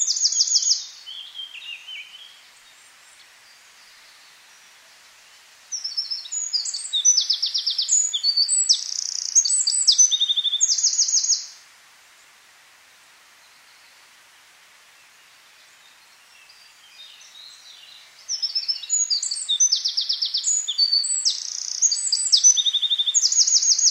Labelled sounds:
Eurasian Wren (Troglodytes troglodytes)
- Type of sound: song